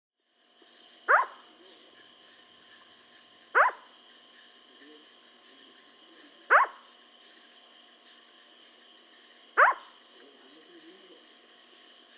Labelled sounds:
Indian Scops Owl (Otus bakkamoena)
- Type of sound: song
- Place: Thattekad--The Hornbill Camp, Ernakulam County, Kerala, India
- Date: 2017-04-11 20:30